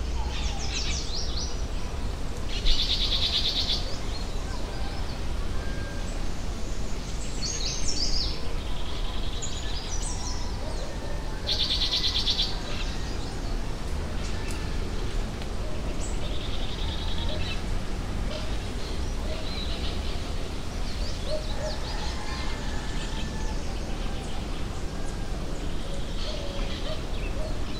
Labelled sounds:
San Andres Vireo (Vireo caribaeus)
- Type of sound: song